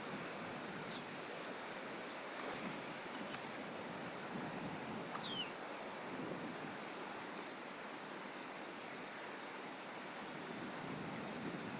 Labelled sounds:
Lapland Longspur (Calcarius lapponicus)
- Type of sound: flight call
- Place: Kortrijk, West-Vlaanderen, Vlaanderen, Belgium
- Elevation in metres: 50
- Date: 2020-09-04 08:54